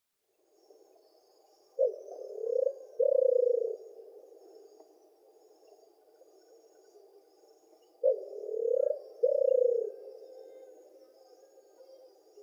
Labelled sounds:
White-crowned Pigeon (Patagioenas leucocephala)
- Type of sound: song
- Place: Sugarloaf Key, Monroe County, Florida, United States
- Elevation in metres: 0
- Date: 2013-06-13 07:32
- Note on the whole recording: I attempted to edit out small aircraft which infest Florida